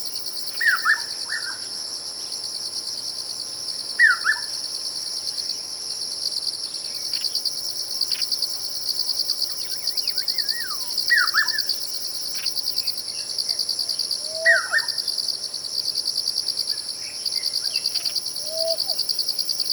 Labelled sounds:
Black-necklaced Scimitar Babbler (Erythrogenys erythrocnemis)
- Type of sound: song
- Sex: female, male
- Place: Shanshang District, Tainan City, Taiwan
- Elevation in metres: 70
- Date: 2018-06-16 07:52
- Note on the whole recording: A quarrel between 2 pairs that sang to each other as they chase each other around. Background of Maroon Oriole singing is an interesting case (XC422040)